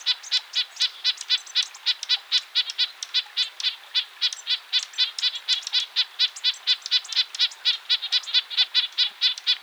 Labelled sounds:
Red-breasted Nuthatch (Sitta canadensis)
- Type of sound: call
- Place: Colorado (near Boulder), Boulder County, Colorado, United States
- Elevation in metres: 1700
- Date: 2017-03-04 08:17
- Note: A seemingly irate Red-breasted Nuthatch near the base of Bear Canyon